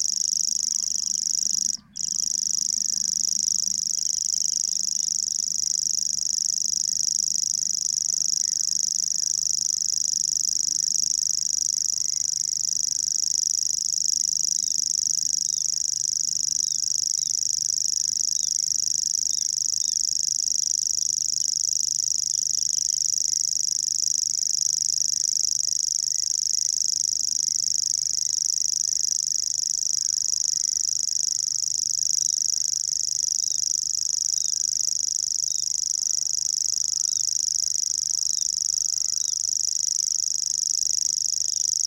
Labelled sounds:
Common Grasshopper Warbler (Locustella naevia)
- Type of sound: song